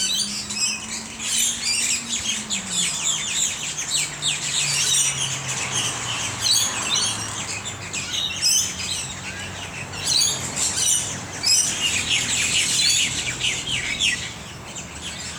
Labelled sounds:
Common Myna (Acridotheres tristis)